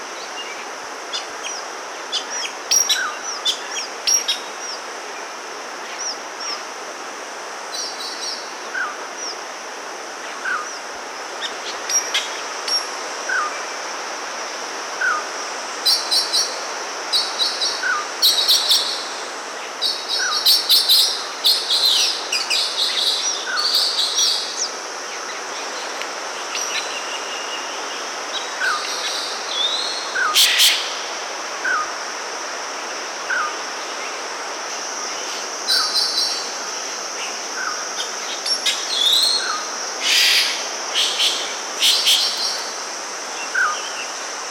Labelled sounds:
Sri Lanka Blue Magpie (Urocissa ornata)
- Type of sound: call